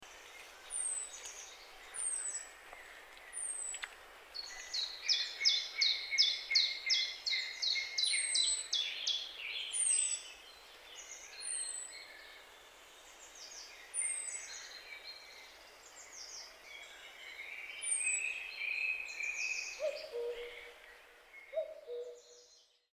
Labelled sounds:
Common Blackbird (Turdus merula)
- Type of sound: call
- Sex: male
- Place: Gmina Dzierzgowo (near Szumsk), mławski, mazowieckie, Poland
- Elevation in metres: 170
- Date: 2016-05-13 08:30